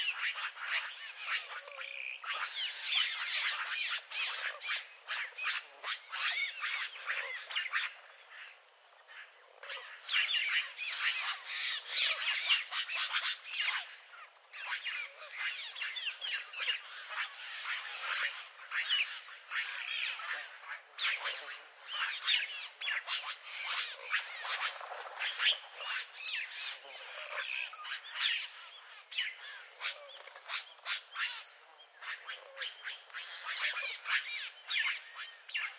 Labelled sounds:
Red-rumped Cacique (Cacicus haemorrhous)
- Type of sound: song